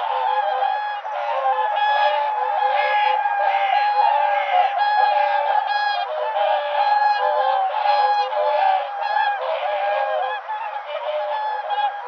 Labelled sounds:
Whooper Swan (Cygnus cygnus)
- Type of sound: call